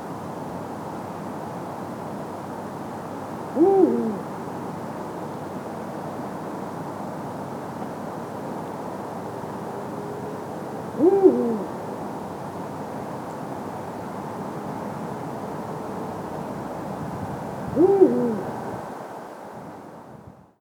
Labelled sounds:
Eurasian Eagle-Owl (Bubo bubo)
- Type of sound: song